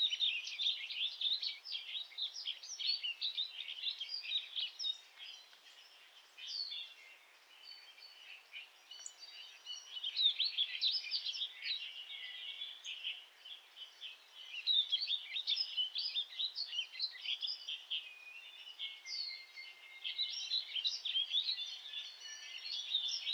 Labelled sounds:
Rustic Bunting (Emberiza rustica)
- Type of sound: song